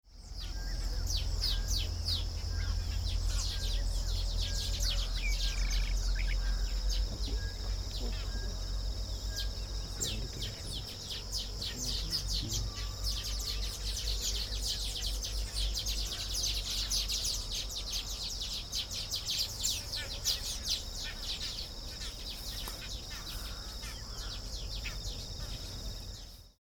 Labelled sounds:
Black-headed Weaver (Ploceus melanocephalus)
- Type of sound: call, song
- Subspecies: dimidiatus
- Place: Kigali, Rwanda
- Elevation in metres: 1500
- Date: 2009-05-10 08:30
- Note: Several birds at breeding site